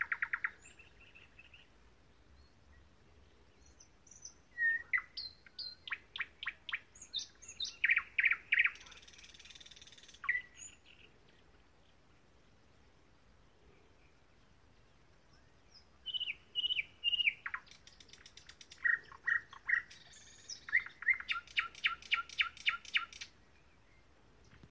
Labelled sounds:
Thrush Nightingale (Luscinia luscinia)
- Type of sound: song